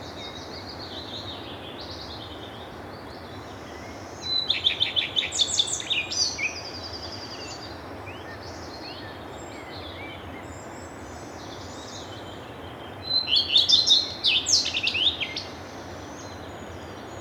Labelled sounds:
Common Redstart (Phoenicurus phoenicurus)
- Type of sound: song